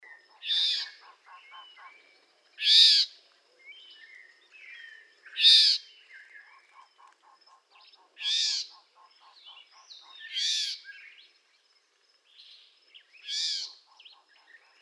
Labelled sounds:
Yellow-green Vireo (Vireo flavoviridis)
- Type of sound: call
- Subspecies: hypoleucus
- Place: Arroyo La Aduana, Álamos, Sonora, Mexico
- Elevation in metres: 500
- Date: 2018-07-23 06:17